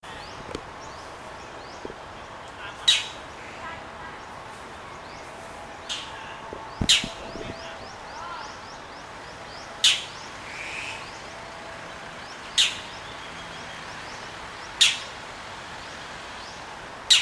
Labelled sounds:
Indochinese Roller (Coracias affinis)
- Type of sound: call
- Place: Bangkok, Krung Thep Maha Nakhon, Thailand
- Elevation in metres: 0
- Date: 2019-06-06 15:30
- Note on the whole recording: Recorded with my ZOOM H5 Handy Recorder, High Pass Filter applied with Audacity Approaching the bird and I gave the internationally recognized sign for "PLEASE! Be quiet while I record the bird" to two female park worker sitting between me and the Indian Roller. Some talking and park cars cut out of the recording. We can hear the thunder at the end of the recording